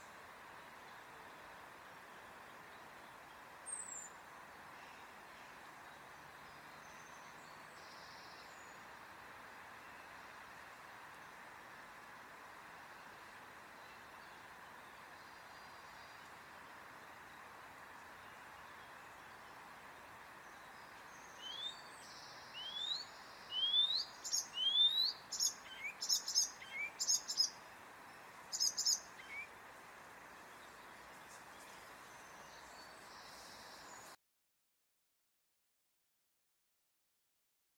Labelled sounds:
Icterine Warbler (Hippolais icterina)
- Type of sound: song